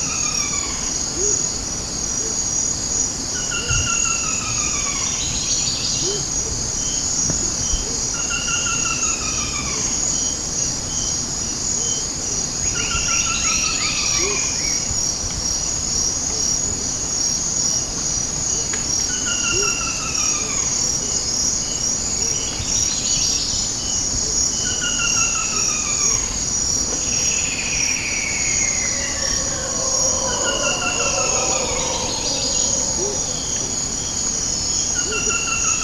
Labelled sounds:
Buff-throated Foliage-gleaner (Automolus ochrolaemus)
- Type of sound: song